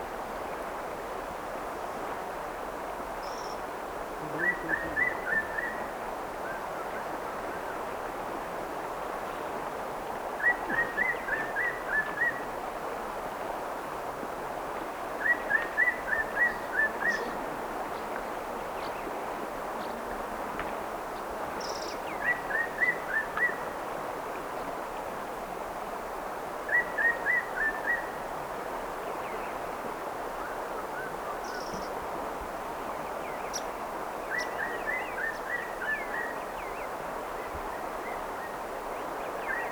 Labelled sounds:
Giant Laughingthrush (Ianthocincla maxima)
- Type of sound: song
- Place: Bei Zha Forest Reserve, Qinghai, China
- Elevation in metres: 4000
- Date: 2013-06-11 12:30